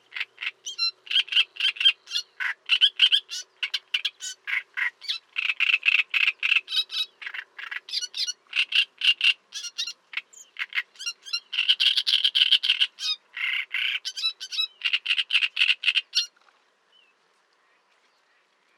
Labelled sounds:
Great Reed Warbler (Acrocephalus arundinaceus)
- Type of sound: song